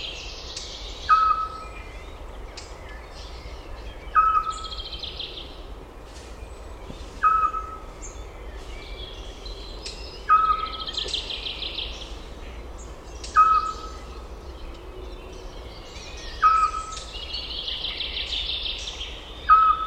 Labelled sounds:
Eurasian Scops Owl (Otus scops)
- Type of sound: song